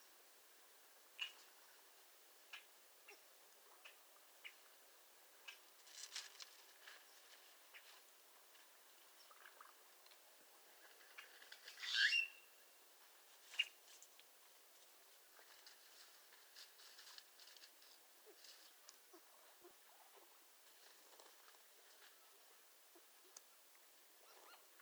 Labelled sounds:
Great-tailed Grackle (Quiscalus mexicanus)